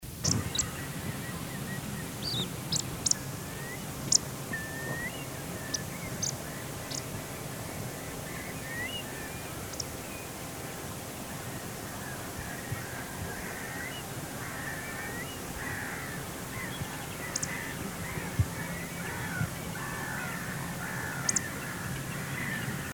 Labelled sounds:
Eurasian Woodcock (Scolopax rusticola)
- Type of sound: males in chase
- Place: Akio 2, Finland
- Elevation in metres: 2
- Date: 1982-06-29